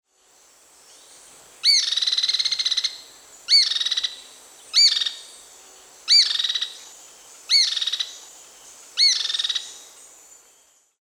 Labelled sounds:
White-ringed Flycatcher (Conopias albovittatus)
- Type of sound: call, agitated calls
- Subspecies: albovittatus
- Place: Esmeraldas: Colón, Estero Tangarial, Río Onzole, Ecuador
- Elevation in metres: 60